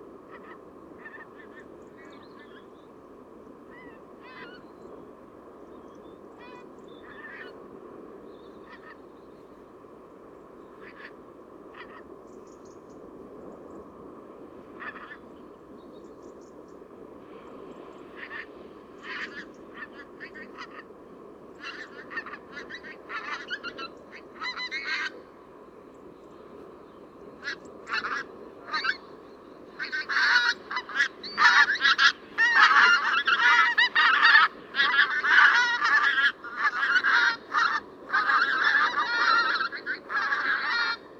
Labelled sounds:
Pink-footed Goose (Anser brachyrhynchus)
- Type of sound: flight call